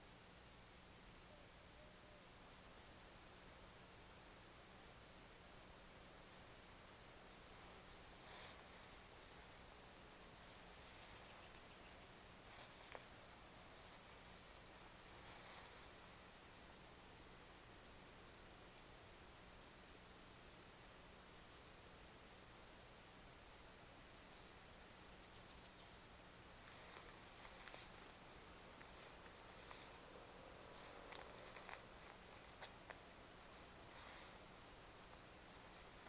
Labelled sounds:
Blue-and-black Tanager (Tangara vassorii)
- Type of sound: call